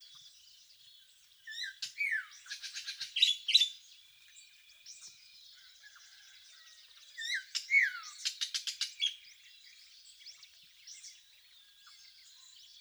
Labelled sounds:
Blue Mockingbird (Melanotis caerulescens)
- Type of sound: song
- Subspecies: caerulescens
- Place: San Pablo Etla, San Pablo Etla, Oaxaca, Mexico
- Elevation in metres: 1700
- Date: 2023-06-28 06:12